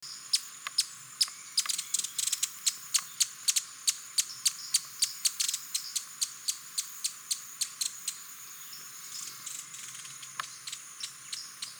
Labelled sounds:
Violet-capped Woodnymph (Thalurania glaucopis)
- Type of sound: song
- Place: Estação Veracel, Porto Seguro, Bahia, Brazil
- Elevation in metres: 80
- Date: 2019-07-15 05:30